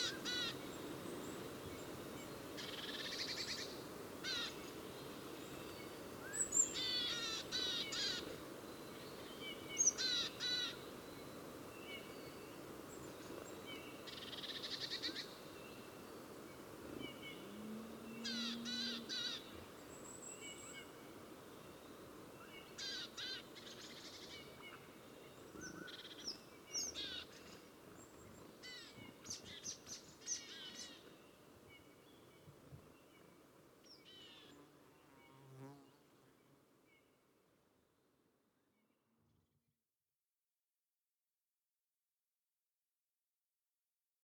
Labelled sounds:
Willow Tit (Poecile montanus)
- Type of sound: call